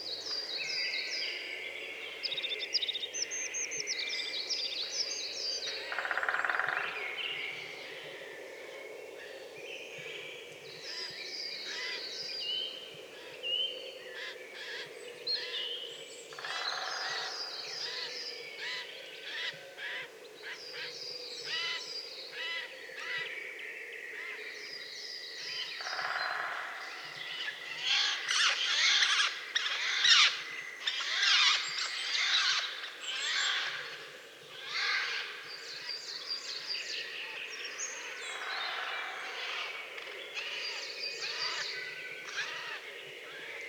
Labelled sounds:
Eurasian Jay (Garrulus glandarius)